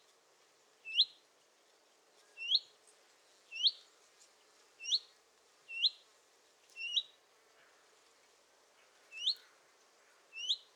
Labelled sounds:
Willow Warbler (Phylloscopus trochilus)
- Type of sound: call